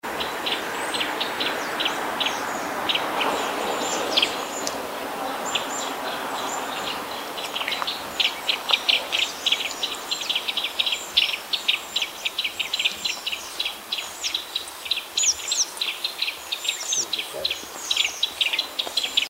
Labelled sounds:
Red Crossbill (Loxia curvirostra)
- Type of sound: call
- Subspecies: himalayensis
- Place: Road to Chele La, Bhutan
- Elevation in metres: 2800
- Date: 2012-11-04 10:30
- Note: A large group circling fir and pines next to the road